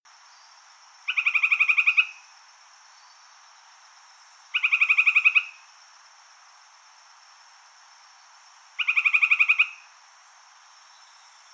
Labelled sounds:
White-crowned Tapaculo (Scytalopus atratus)
- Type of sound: song
- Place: Wild Sumaco, Napo, Ecuador
- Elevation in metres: 1700
- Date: 2017-10-19 16:30
- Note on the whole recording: same ind. as XC390537